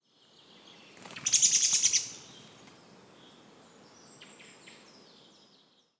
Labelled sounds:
Song Thrush (Turdus philomelos)
- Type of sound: alarm call
- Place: Saint-Martin-Lys, Aude, Occitanie, France
- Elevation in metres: 850
- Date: 2020-07-05 08:55